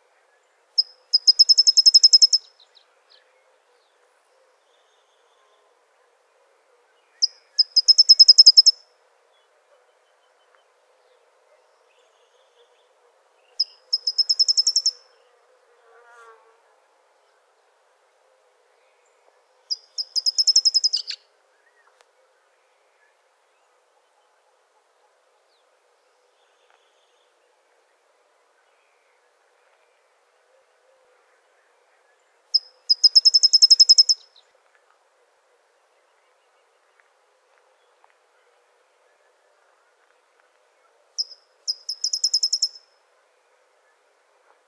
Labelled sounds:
California Towhee (Melozone crissalis)